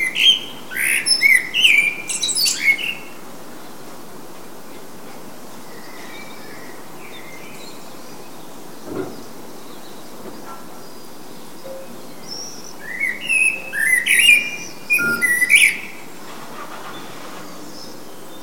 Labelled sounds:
Common Blackbird (Turdus merula)
- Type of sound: song